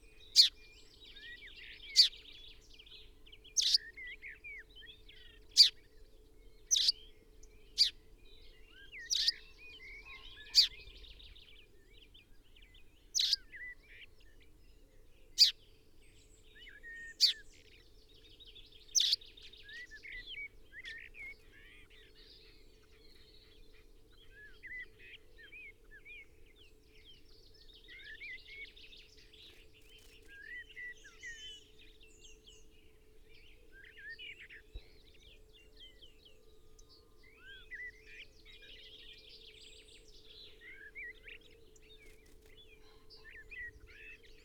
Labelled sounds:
Eurasian Tree Sparrow (Passer montanus)
- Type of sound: call